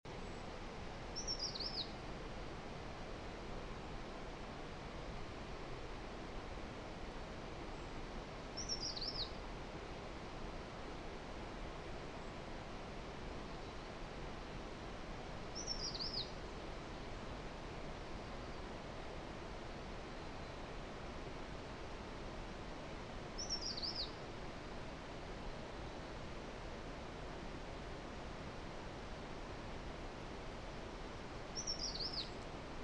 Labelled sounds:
Chestnut-headed Tesia (Cettia castaneocoronata)
- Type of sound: song
- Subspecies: castaneocoronata
- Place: Mianyang Shi, Sichuan Sheng, China
- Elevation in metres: 2250
- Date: 2016-06-01 09:30
- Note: All recordings at this locality were made on a trail to N of point on road that is marked (elevations taken in the field)